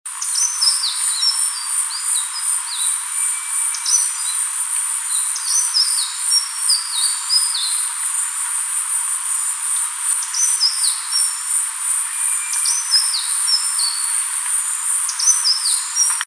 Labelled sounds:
Indigo Flycatcher (Eumyias indigo)
- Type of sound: song
- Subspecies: ruficrissa
- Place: Sumatra, Gunung Kerinci, Indonesia
- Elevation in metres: 2000
- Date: 2018-07-06 11:30
- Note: Probably this species but not seen singing but several around at the time